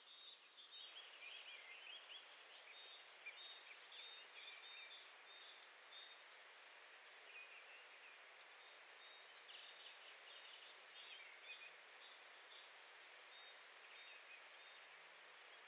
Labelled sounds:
Rock Bunting (Emberiza cia)
- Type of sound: call